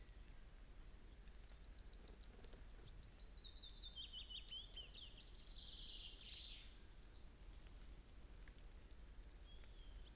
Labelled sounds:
Willow Warbler (Phylloscopus trochilus)
- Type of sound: song
- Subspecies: trochilus
- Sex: male
- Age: adult
- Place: Ryedale District (near West Heslerton), North Yorkshire, England, United Kingdom
- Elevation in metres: 170
- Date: 2021-05-30 07:16
- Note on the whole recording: Willow warbler song ... dpa 4060s in parabolic to MixPre3 ... not edited ... background noise ... foggy morning ... moisture dripping from trees